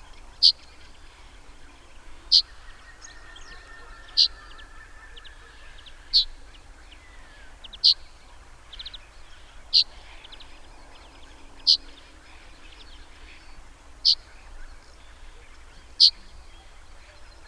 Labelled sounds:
Yellowhammer (Emberiza citrinella)
- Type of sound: call